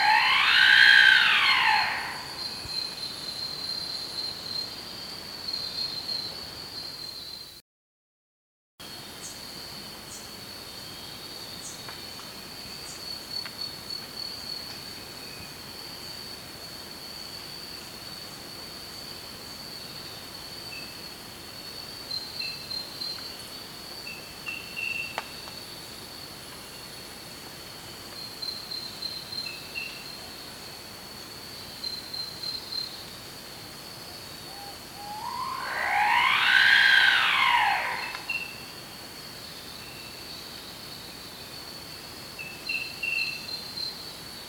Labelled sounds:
Wattled Guan (Aburria aburri)
- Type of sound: song